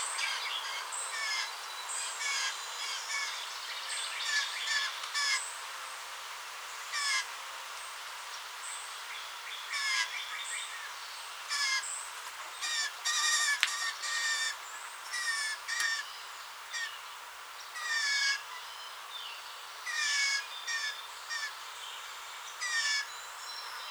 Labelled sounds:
Blue Jay (Cyanocitta cristata)
- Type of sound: begging call